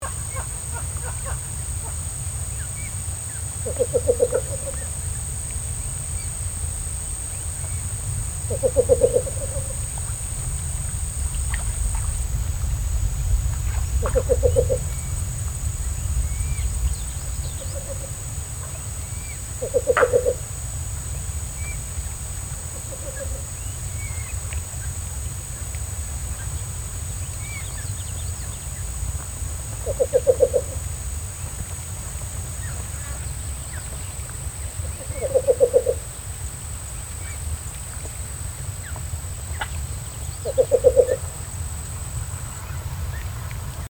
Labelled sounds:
Least Bittern (Ixobrychus exilis)
- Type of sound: song
- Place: Ash Meadows NWR-Crystal Reservoir, Nye County, Nevada, United States
- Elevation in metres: 650
- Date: 2018-05-29 10:00
- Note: About 15ft away in small pond surrounded by cattail marsh